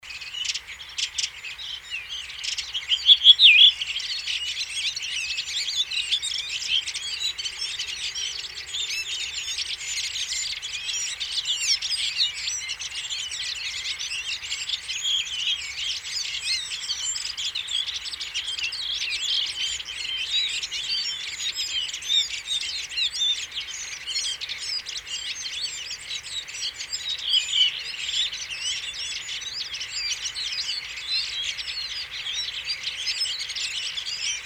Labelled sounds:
Redwing (Turdus iliacus)
- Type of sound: call, song
- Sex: female
- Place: Warszawa (near Warsaw), Warszawa, Masovian Voivodeship, Poland
- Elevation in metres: 80
- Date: 2013-04-13 20:00
- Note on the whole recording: Subsongs/songs singing by some birds from 40 birds on night roosting place